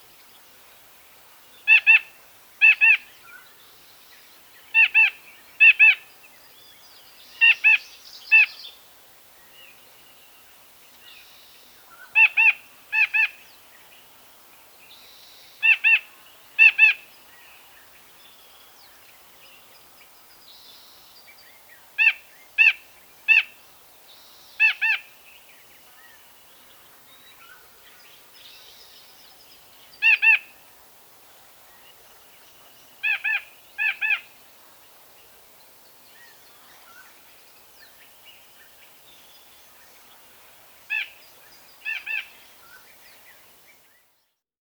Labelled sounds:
White-breasted Nuthatch (Sitta carolinensis)
- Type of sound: call